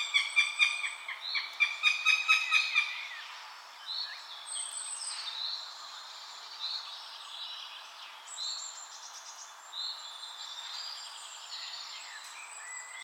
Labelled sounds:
Northern Goshawk (Accipiter gentilis)
- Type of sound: call